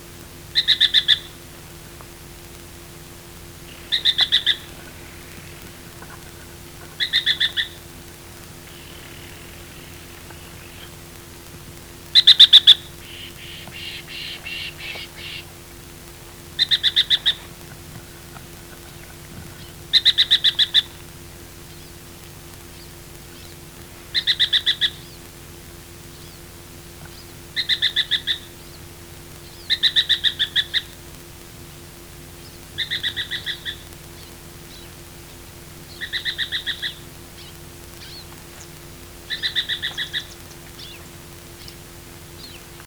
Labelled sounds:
Vilcabamba Tapaculo (Scytalopus urubambae)
- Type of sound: call